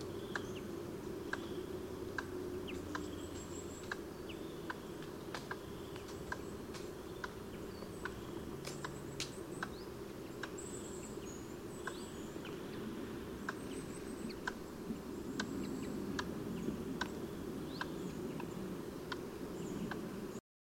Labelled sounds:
Goldcrest (Regulus regulus)
- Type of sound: call